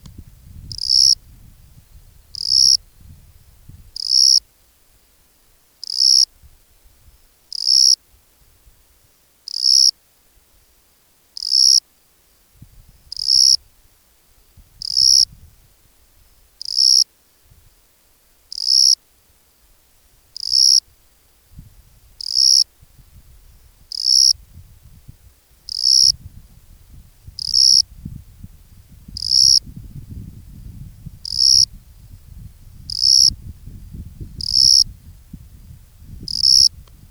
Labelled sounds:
Modicogryllus perplexus
- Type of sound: calling song
- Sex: male
- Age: adult
- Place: Socotra, Adho Dimello, Yemen
- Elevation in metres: 900
- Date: 2010-10-30 21:21
- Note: RecRF10147